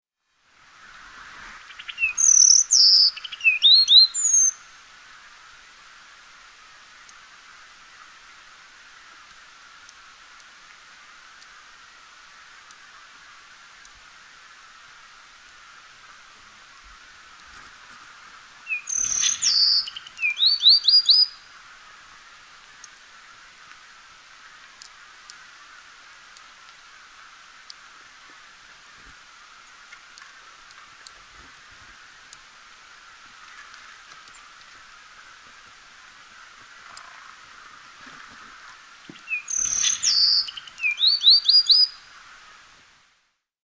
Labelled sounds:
Grass Wren (Cistothorus platensis)
- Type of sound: song
- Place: Nevada del Ruiz, Caldas/Tolima border region, Colombia
- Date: 2011-02-10 06:00